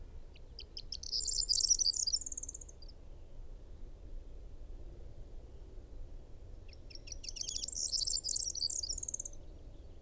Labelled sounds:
Corn Bunting (Emberiza calandra)
- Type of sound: song